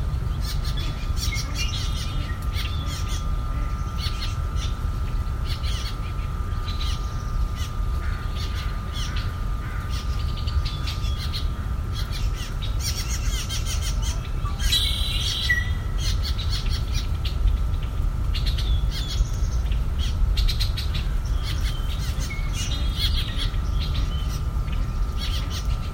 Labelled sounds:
Red-winged Blackbird (Agelaius phoeniceus)
- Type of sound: begging call